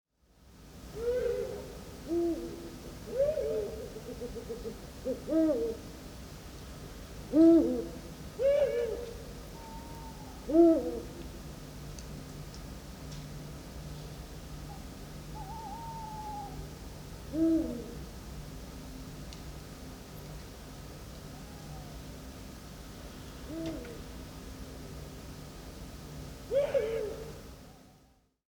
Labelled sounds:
Eurasian Eagle-Owl (Bubo bubo)
- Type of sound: song
- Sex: female, male
- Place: Cordes-sur-Ciel, Tarn, Occitanie, France
- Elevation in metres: 180
- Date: 2023-09-20 02:50
- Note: High-pass filtered. mixpre 3 + esm aom5024 - pip adapter